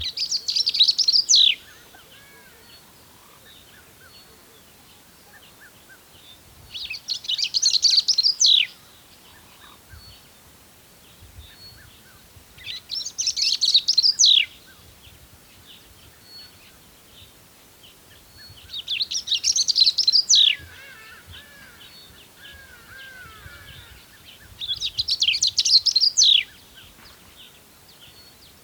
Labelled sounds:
Cape Grassbird (Sphenoeacus afer)
- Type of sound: song
- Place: Howick, Indlovu DC, KwaZulu-Natal, South Africa
- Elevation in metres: 1300
- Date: 2018-12-24 17:00
- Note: Habitat was tall, moist grassland with some bramble thickets and other woody components in places, in a small valley in open grassland